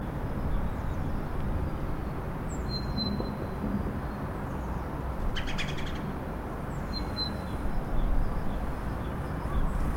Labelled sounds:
Black-throated Thrush (Turdus atrogularis)
- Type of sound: call
- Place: Hoograven-Noord, Utrecht, Utrecht, Netherlands
- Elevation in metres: 0
- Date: 2012-01-27 18:20
- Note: A more chattering call. In Robinia tree prior to departure to roosting site